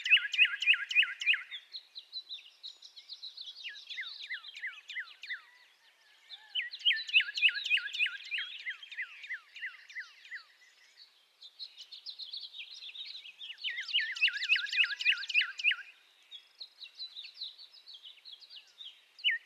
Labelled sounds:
Pyrrhuloxia (Cardinalis sinuatus)
- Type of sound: song